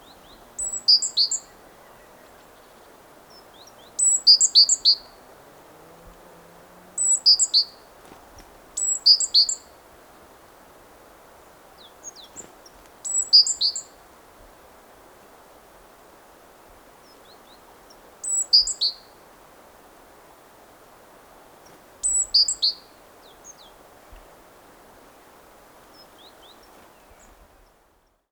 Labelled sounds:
Great Tit (Parus major)
- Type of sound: alarm call